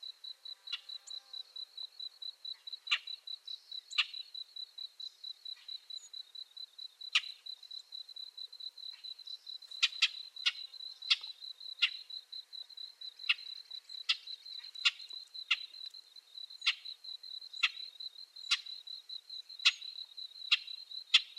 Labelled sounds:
Scott's Oriole (Icterus parisorum)